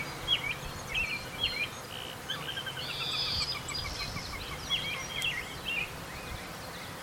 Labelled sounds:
Sora (Porzana carolina)
- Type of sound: song
- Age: adult
- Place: Ross Township (near Ross), Butler County, Ohio, United States
- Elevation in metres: 180
- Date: 2023-05-09 09:32
- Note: Bird called once while I was recording Warbling Vireo. Small pond with marsh vegetation, edged with willow trees and surrounded by medium tall grass field